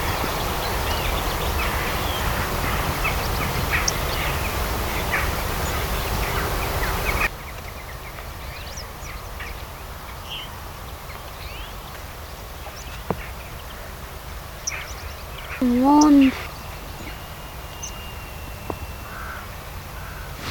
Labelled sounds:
Yellowhammer (Emberiza citrinella)
- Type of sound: call
- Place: Great Britain (near Titchfield), Hampshire, England, United Kingdom
- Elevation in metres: 0
- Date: 2020-10-19 09:00
- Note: Rare bird here nowadays sadly. Two Yellowhammers perched up calling, then dropped into ploughed field